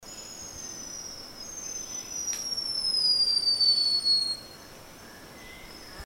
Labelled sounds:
Sharpbill (Oxyruncus cristatus)
- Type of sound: song
- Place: Iguacu NP, Parana, Brazil
- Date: 2008-10-26